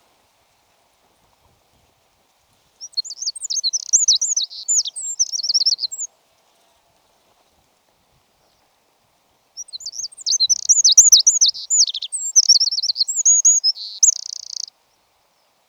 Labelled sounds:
Eurasian Wren (Troglodytes troglodytes)
- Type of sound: song
- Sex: male
- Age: adult
- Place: Chan da Lagoa, Baiona, Pontevedra, Galicia, Spain
- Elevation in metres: 340
- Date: 2024-04-15 12:00
- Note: High-pass filter